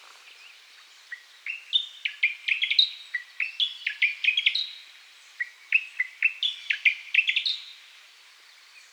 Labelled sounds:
Gray's Grasshopper Warbler (Helopsaltes fasciolatus)
- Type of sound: song
- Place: Bol'shaya Rechka, Irkutsky District, Irkutskaya oblast', Russian Federation
- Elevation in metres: 460
- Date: 2019-06-18 11:00